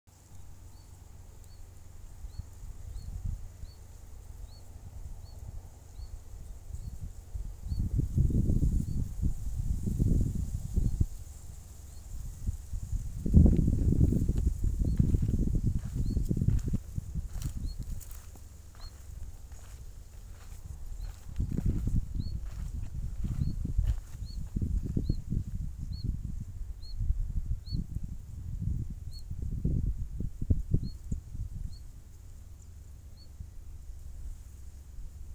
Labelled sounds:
Common Nightingale (Luscinia megarhynchos)
- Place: V.Le Del Tirreno Bagno Rondine (near Calambrone), Provincia di Pisa, Toscana, Italy
- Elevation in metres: 0
- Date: 2023-09-16 11:30